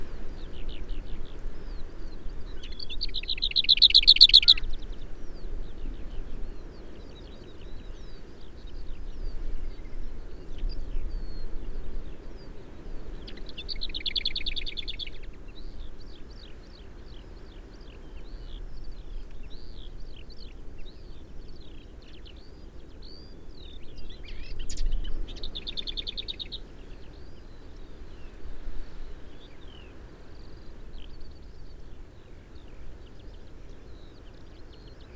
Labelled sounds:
Lesser Whitethroat (Curruca curruca)
- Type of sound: song
- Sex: male
- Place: Ryedale District (near Helperthorpe), North Yorkshire, England, United Kingdom
- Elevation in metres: 80
- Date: 2013-05-05 08:43